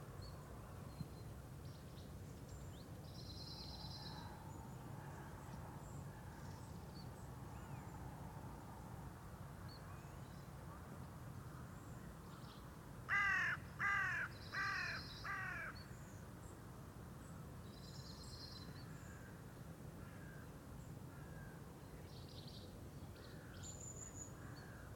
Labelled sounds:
Common Chiffchaff (Phylloscopus collybita)
- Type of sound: call
- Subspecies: tristis
- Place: Arrondissement de Saint-Jean-d'Angély (near Saint-Savinien), Charente-Maritime, Nouvelle-Aquitaine, France
- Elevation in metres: 0
- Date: 2020-11-22